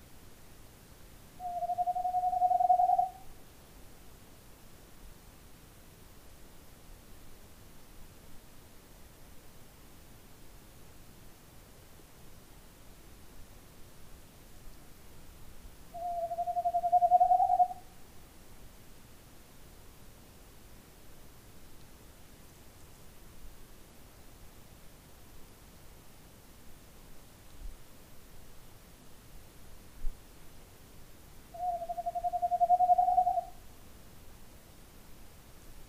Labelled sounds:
Tawny Owl (Strix aluco)
- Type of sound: call